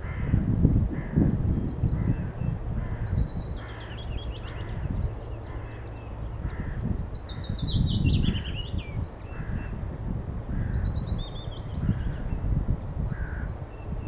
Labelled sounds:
Willow Warbler (Phylloscopus trochilus)
- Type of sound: song